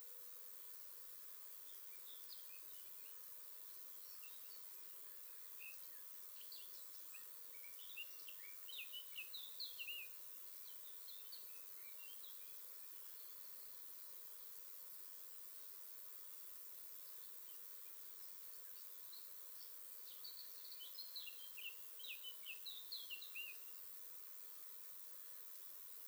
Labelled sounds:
Common Chiffchaff (Phylloscopus collybita)